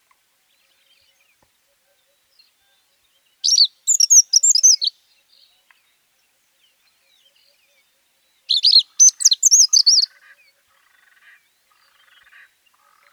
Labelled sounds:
Foxy Lark (Calendulauda alopex)
- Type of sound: song